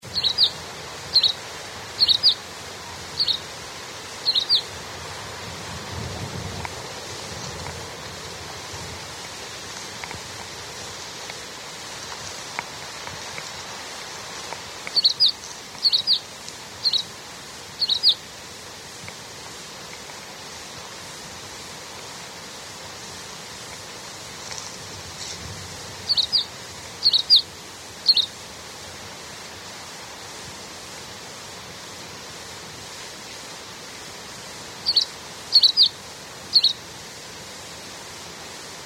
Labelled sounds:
Patagonian Sierra Finch (Phrygilus patagonicus)
- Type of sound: alarm call, call, song
- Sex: male
- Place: Santa Cruz: Parque Nacional Los Glaciares, Lago Roca, Argentina
- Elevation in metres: 240
- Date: 1984-02-08
- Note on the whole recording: Transition between dry grassland and Nothofagus forest. Bird was collected (ZMUC 105080)